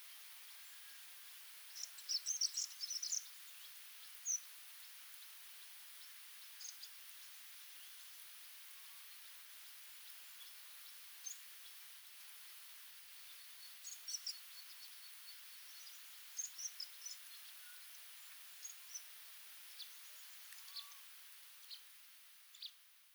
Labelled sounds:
Grey-breasted Prinia (Prinia hodgsonii)